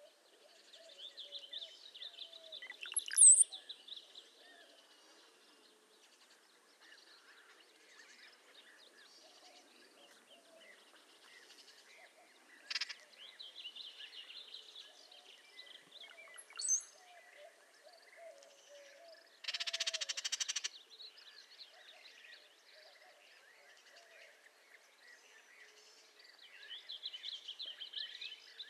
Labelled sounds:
Brown-headed Cowbird (Molothrus ater)
- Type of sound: song